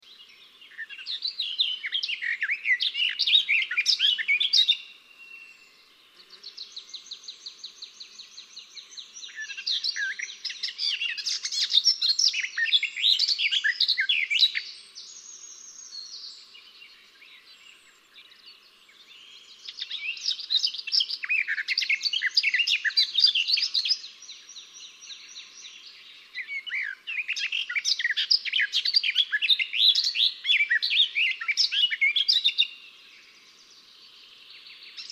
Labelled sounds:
Garden Warbler (Sylvia borin)
- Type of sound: Song
- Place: Arnekärr, Bottensjön, Västergötland, Sweden
- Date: 2008-06-08